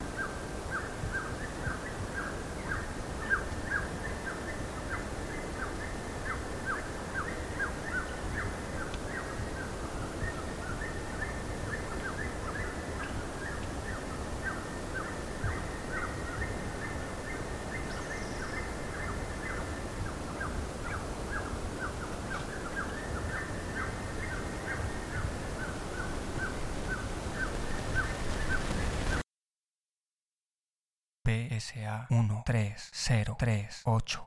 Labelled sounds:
White-throated Toucanet (Aulacorhynchus albivitta)
- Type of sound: song
- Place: SFF Iguaque, Chiquiza, Boyacá, Colombia
- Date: 2006-07-26